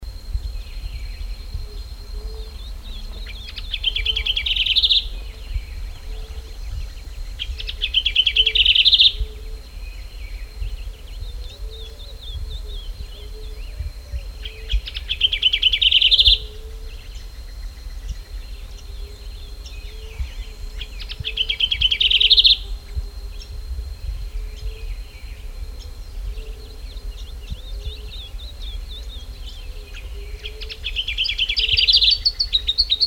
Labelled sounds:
Two-banded Warbler (Myiothlypis bivittata)
- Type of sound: duet
- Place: Salta: Gallinato, 1370 m, Argentina
- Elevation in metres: 1370
- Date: 2022-12-31 07:06